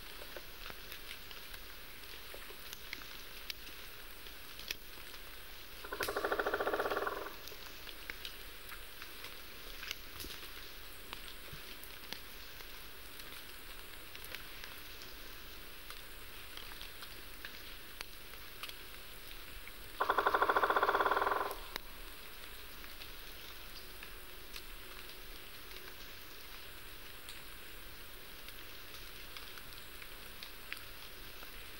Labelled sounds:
White-backed Woodpecker (Dendrocopos leucotos)
- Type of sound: drumming